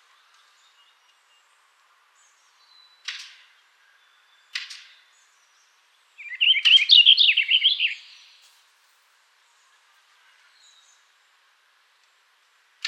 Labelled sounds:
Purple Finch (Haemorhous purpureus)
- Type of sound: song